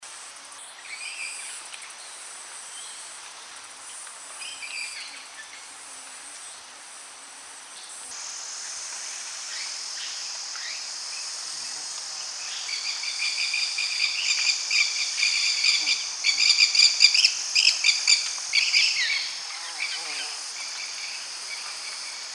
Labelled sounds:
Black-capped Parakeet (Pyrrhura rupicola)
- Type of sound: call, flight call
- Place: Parque Estadual Chandless, Santa Rosa do Purus, Acre, Brazil
- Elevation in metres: 280
- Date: 2008-08-15 12:00
- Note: DCB 639-2